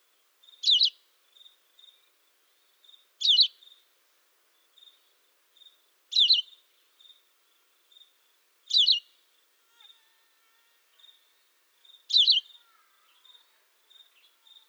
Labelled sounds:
Painted Whitestart (Myioborus pictus)
- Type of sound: vesper calling